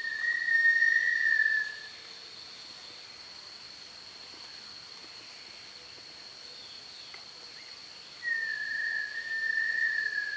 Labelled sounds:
Little Tinamou (Crypturellus soui)
- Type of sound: song